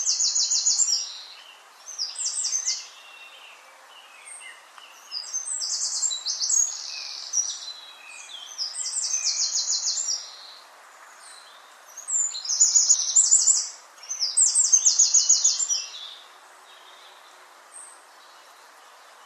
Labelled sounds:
Eurasian Wren (Troglodytes troglodytes)
- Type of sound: song